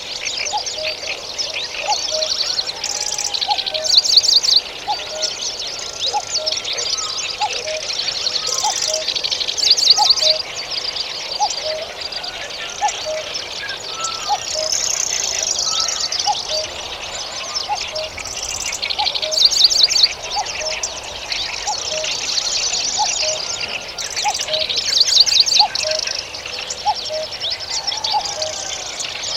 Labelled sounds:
Pallas's Grasshopper Warbler (Helopsaltes certhiola)